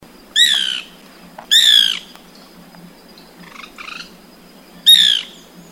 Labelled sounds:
White Woodpecker (Melanerpes candidus)
- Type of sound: call
- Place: Garça, São Paulo, Brazil
- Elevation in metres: 650
- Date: 2010-10-30 10:30